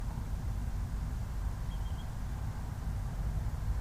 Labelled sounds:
Terek Sandpiper (Xenus cinereus)
- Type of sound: nocturnal flight call
- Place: Saint-Avertin, Indre-et-Loire, Centre-Val de Loire, France
- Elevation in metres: 80
- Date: 2020-07-02 04:44
- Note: Species to be confirmed